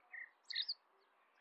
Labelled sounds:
European Bee-eater (Merops apiaster)
- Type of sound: flight call
- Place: Teerofenbrücke, Uckermark (near Schwedt/Unteres Odertal), Gryfino County, Brandenburg, Germany
- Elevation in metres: 0
- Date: 2023-05-31 10:00